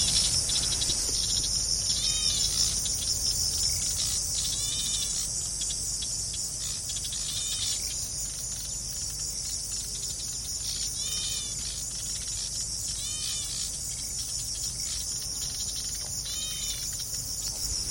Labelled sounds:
Manchurian Reed Warbler (Acrocephalus tangorum)
- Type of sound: alarm call